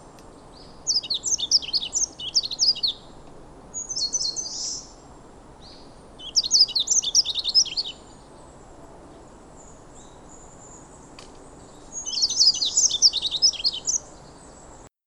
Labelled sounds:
Yellow-throated Bunting (Emberiza elegans)
- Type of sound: song